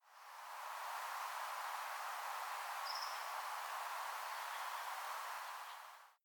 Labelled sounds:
Dunnock (Prunella modularis)
- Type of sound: nocturnal flight call
- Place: Stockholm, Stockholm Municipality, Stockholms län, Sweden
- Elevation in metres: 40
- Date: 2020-08-28 04:30